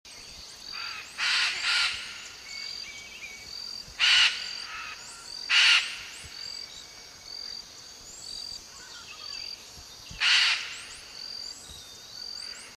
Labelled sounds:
Chestnut-fronted Macaw (Ara severus)
- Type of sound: call
- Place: crique Limonade amont, Saül, French Guiana
- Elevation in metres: 210
- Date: 2007-11-08 07:20